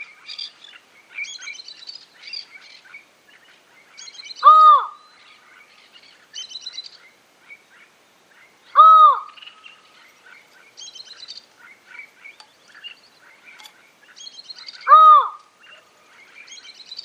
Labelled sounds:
Collared Forest Falcon (Micrastur semitorquatus)
- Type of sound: song